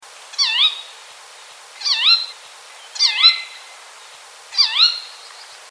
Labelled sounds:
Blue-capped Ifrit (Ifrita kowaldi)
- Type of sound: call?
- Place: Baliem Valley, Indonesia
- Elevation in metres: 3400
- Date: 2009-07-24